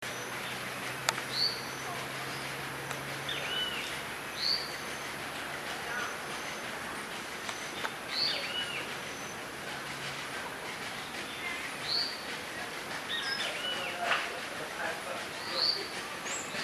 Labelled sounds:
Yellow-olive Flatbill (Tolmomyias sulphurescens)
- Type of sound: call
- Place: São Lourenço, Minas Gerais, Brazil
- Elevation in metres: 900
- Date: 2011-09-20 08:00